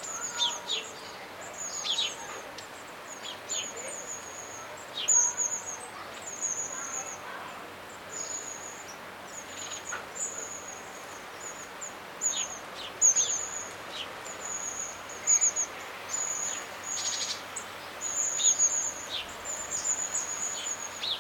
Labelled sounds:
Long-tailed Tit (Aegithalos caudatus)
- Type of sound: call